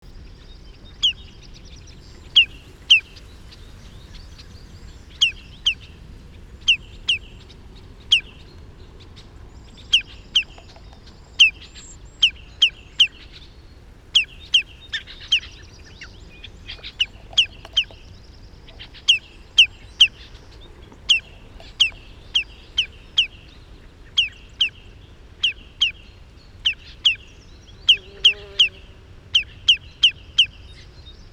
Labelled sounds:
Lesser Yellowlegs (Tringa flavipes)
- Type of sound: call
- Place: Vernon Marsh, Waukesha County, Wisconsin, United States
- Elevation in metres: 237
- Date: 2009-08-02